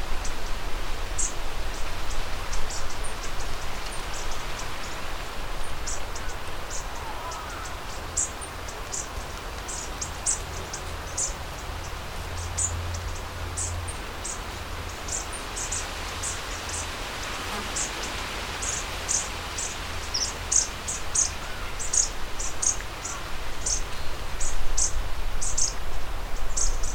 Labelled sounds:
American Bushtit (Psaltriparus minimus)
- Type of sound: call